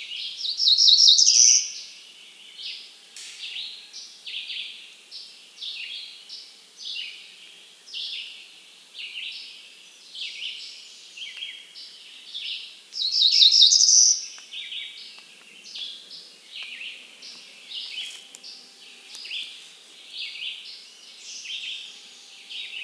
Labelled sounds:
Cerulean Warbler (Setophaga cerulea)
- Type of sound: song